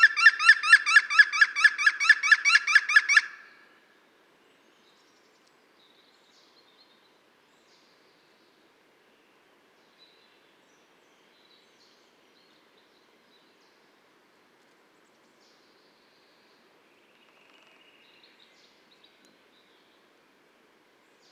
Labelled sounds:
European Green Woodpecker (Picus viridis)
- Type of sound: song